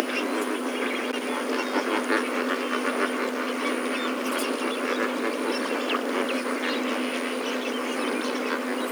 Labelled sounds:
Lesser Flamingo (Phoeniconaias minor)
- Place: Arusha, Arusha Urban, Arusha Region, Tanzania
- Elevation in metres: 3000
- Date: 2023-04-23 12:00